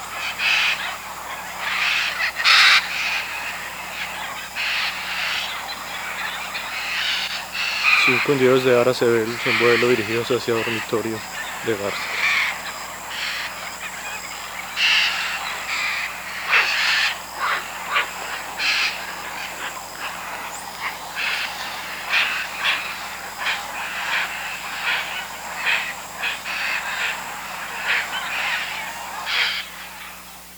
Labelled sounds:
Chestnut-fronted Macaw (Ara severus)
- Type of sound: flight call